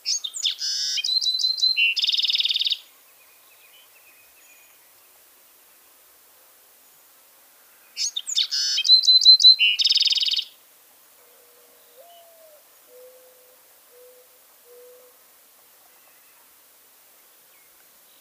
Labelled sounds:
Bewick's Wren (Thryomanes bewickii)